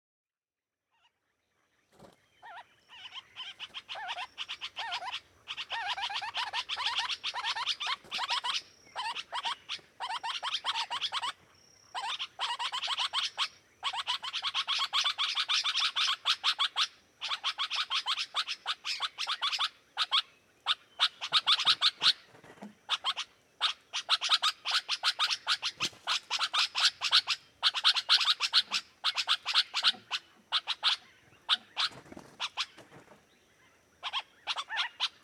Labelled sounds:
Dark-capped Bulbul (Pycnonotus tricolor)
- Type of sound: call
- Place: Makhado Local Municipality (near Louis Trichardt), Vhembe District Municipality, Limpopo, South Africa
- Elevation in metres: 1100
- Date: 2023-09-02 17:00